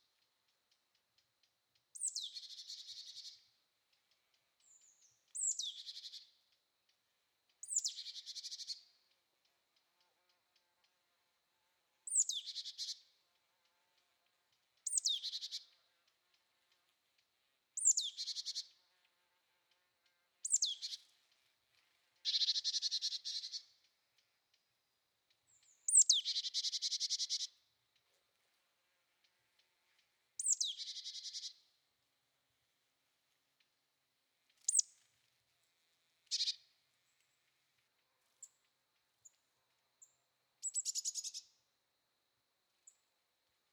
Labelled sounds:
Marsh Tit (Poecile palustris)